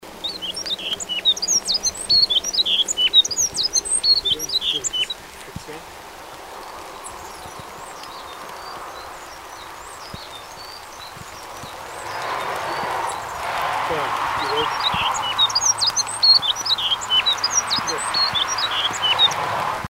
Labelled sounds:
Timberline Wren (Thryorchilus browni)
- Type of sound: song
- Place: Cerro de la Muerte, Talamanca Range, Costa Rica
- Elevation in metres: 3000
- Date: 2012-07-01
- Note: moving through stunted growth at the edge of a mossy clearing, another bird can be heard in the background